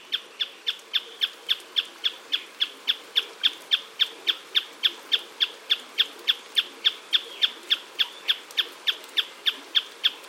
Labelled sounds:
Diamantina Tapaculo (Scytalopus diamantinensis)
- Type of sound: song
- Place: Parque Municipal de Mucugê, Mucugê, Bahia., Brazil
- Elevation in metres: 900
- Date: 2017-03-29 06:30